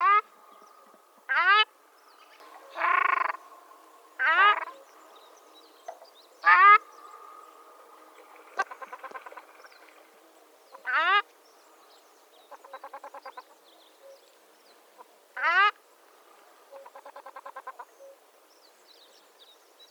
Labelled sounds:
Ruddy Shelduck (Tadorna ferruginea)
- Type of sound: call
- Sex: female, male
- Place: Khovsgol Lake, Mongolia
- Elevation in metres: 1700
- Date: 2005-06-18 18:30
- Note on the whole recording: Two birds on water, though possibly only one vocalising